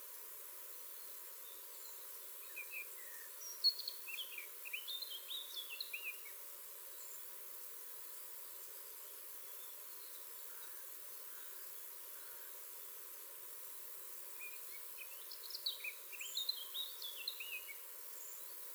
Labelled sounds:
Eurasian Blackcap (Sylvia atricapilla)
- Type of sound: song